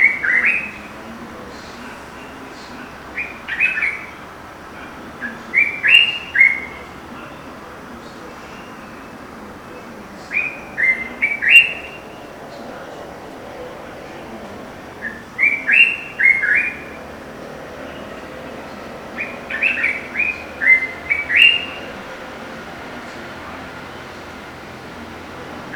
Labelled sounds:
Dark-capped Bulbul (Pycnonotus tricolor)
- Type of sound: song